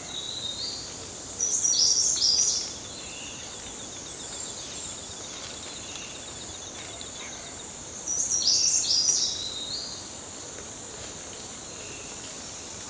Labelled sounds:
Silver Pheasant (Lophura nycthemera)
- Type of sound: call